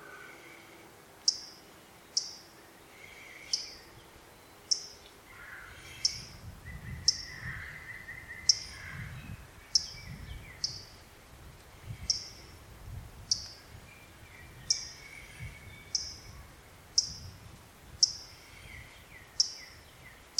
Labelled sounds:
Louisiana Waterthrush (Parkesia motacilla)
- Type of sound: alarm call